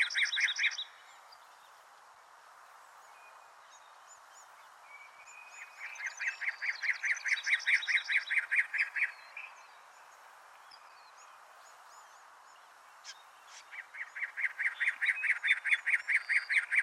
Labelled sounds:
Cactus Wren (Campylorhynchus brunneicapillus)
- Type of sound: song